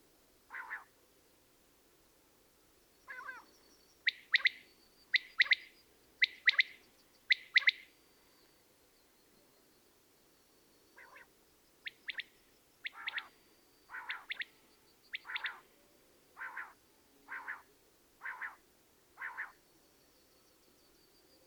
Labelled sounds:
Common Quail (Coturnix coturnix)